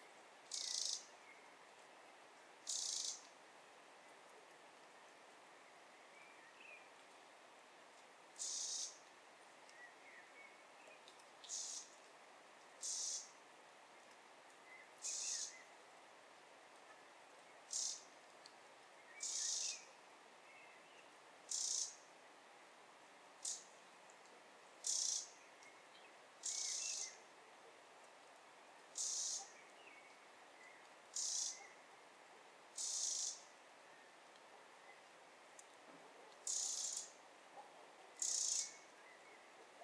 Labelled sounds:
Eurasian Wren (Troglodytes troglodytes)
- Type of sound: call